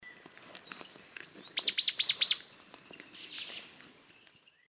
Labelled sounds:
Black-billed Scythebill (Campylorhamphus falcularius)
- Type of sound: call
- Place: Intervales State Park. Carmo road, Brazil
- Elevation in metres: 800
- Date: 2004-04-05 07:19